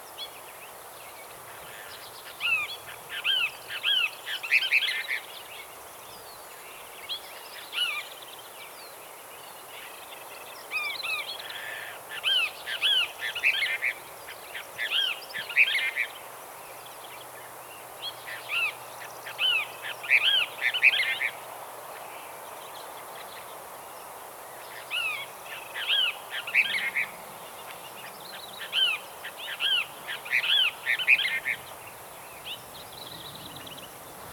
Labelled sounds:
Cassin's Kingbird (Tyrannus vociferans)
- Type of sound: song